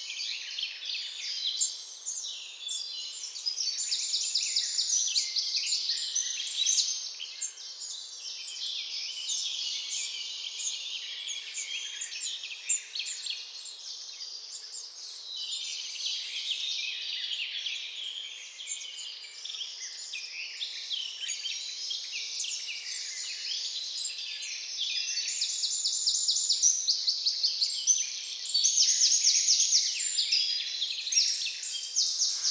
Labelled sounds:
Spotted Flycatcher (Muscicapa striata)
- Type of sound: song